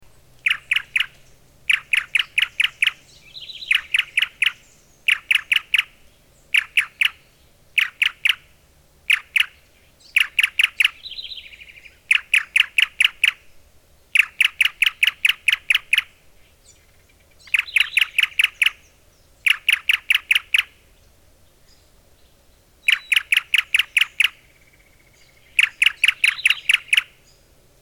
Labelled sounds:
Blue-backed Manakin (Chiroxiphia pareola)
- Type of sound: call, duet
- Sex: male
- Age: adult, juvenile
- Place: Lençóis, Bahia, Brazil
- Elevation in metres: 480
- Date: 2020-07-26 08:00